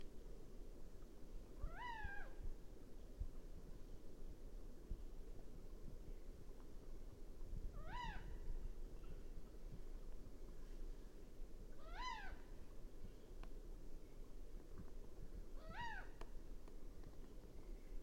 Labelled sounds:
Boreal Owl (Aegolius funereus)
- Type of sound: alarm call
- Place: Kinda Municipality, Östergötlands län, Sweden
- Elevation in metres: 160
- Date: 2020-11-14 04:00
- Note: No modifications of the recording has been done. The bird was calling from a dense spruce forest. The more common "tjeck"-call was also heard from the bird. The bird was silent when we arrived, but responded very close to after playback with song and the tjeck-call